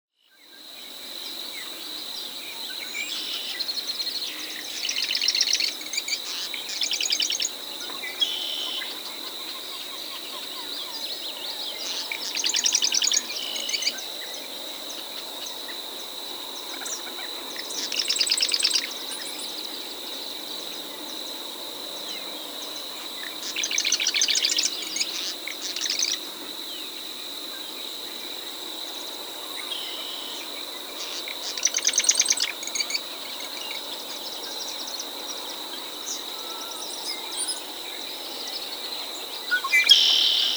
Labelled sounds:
Marsh Wren (Cistothorus palustris)
- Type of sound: song
- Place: Pintail Loop, Cameron Prairie NWR, Cameron Parish, LA, United States
- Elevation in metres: 0
- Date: 2017-04-13 06:00